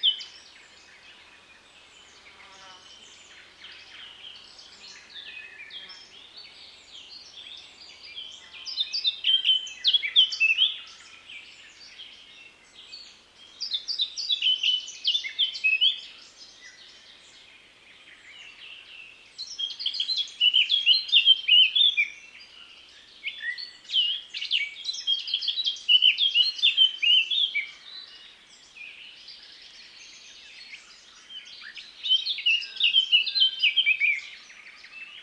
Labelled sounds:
Eurasian Blackcap (Sylvia atricapilla)
- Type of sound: song